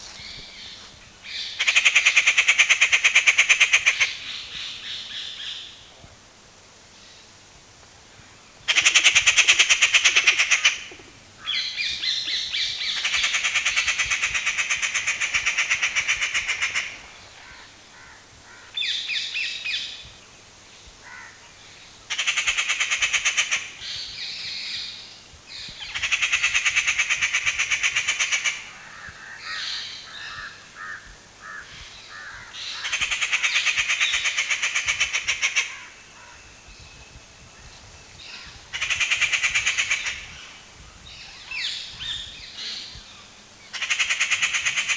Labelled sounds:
Rufous Treepie (Dendrocitta vagabunda)
- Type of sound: call
- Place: Shreenagar Rural, Bharatpur, Rajasthan, India
- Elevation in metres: 180
- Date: 1986-02-11 11:45
- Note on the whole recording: One up in trees of inundated forest part with very big trees, near Eastern Boundary Wall. Including wingbeats